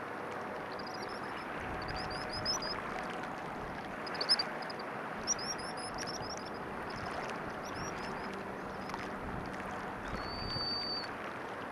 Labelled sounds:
Common Sandpiper (Actitis hypoleucos)
- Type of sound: call
- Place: Sablons, Isère, Auvergne-Rhône-Alpes, France
- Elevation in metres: 130
- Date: 2021-10-31 9:00